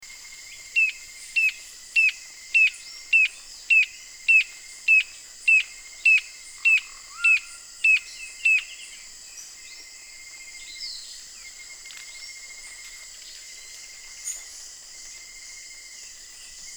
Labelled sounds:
Yellow-throated Antwren (Myrmotherula ambigua)
- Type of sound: song
- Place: Mitu, Vaupes, Colombia
- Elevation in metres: 190
- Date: 2011-06-08 10:35
- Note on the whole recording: song in response to playback from a bird at the edge of a clearing in terra firme forest